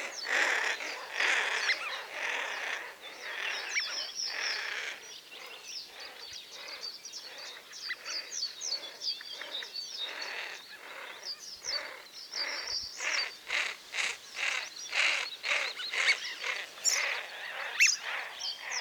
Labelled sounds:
Eurasian Wigeon (Mareca penelope)